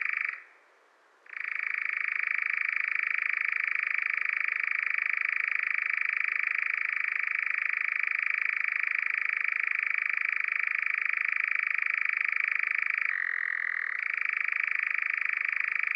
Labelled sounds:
European Nightjar (Caprimulgus europaeus)
- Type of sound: song